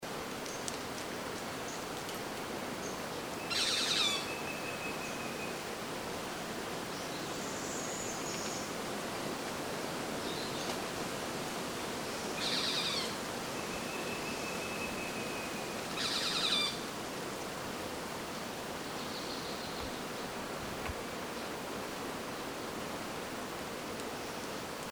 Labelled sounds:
Boat-billed Flycatcher (Megarynchus pitangua)
- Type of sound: call
- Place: El Caucho, Tumbes reserved zone, Peru
- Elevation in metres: 550
- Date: 2009-06-11 08:36
- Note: Response to playback (of recording from 9 June 2009) from a pair high in canopy on ridgetop of semi-deciduous forest